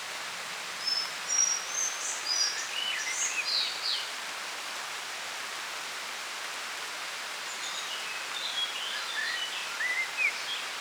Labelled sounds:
Collared Flycatcher (Ficedula albicollis)
- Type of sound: song